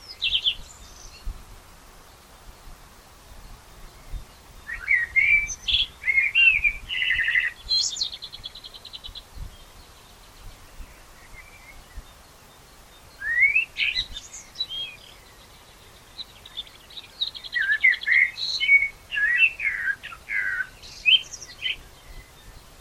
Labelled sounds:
Common Blackbird (Turdus merula)
- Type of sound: song